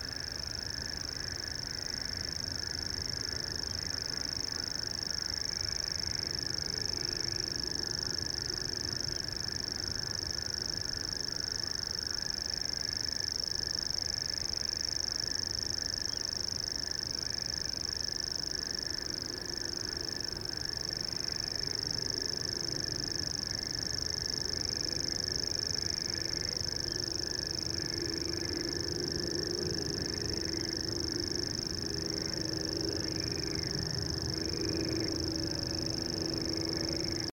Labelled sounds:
Common Grasshopper Warbler (Locustella naevia)
- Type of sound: song